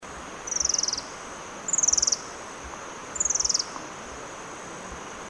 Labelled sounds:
Mountain Peltops (Peltops montanus)
- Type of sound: call
- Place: Papua New Guinea Dablin Creek, Tabubil, Western Province, Papua New Guinea
- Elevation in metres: 1000
- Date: 2009-07-12 10:00